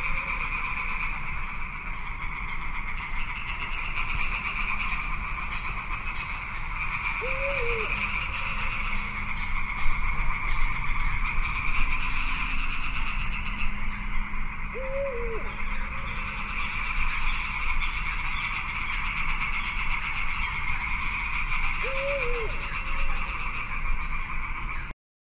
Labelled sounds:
Eurasian Eagle-Owl (Bubo bubo)
- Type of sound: song